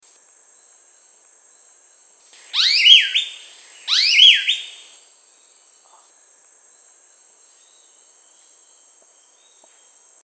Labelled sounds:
Rufous Piha (Lipaugus unirufus)
- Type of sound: call
- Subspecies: unirufus
- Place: Esquinas lodge, Piedras Blancas NP, Puntarenas, Costa Rica
- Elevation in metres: 260
- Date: 2016-12-13 10:18